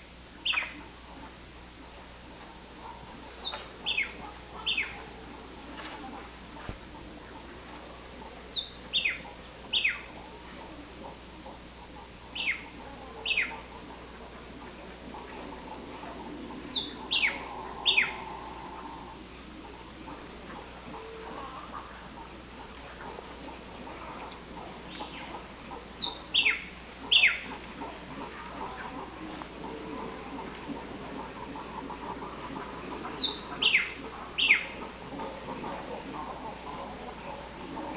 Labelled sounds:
Buff-breasted Wren (Cantorchilus leucotis)
- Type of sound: call